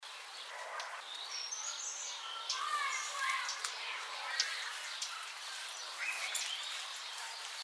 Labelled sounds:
Dusky Warbler (Phylloscopus fuscatus)
- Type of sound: call
- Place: Castricum, Castricum, Noord-Holland, Netherlands
- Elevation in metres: 0
- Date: 2020-11-09 15:20